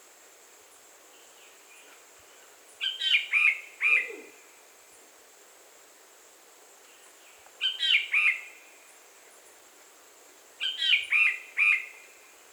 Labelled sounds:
Fork-tailed Drongo (Dicrurus adsimilis)
- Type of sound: song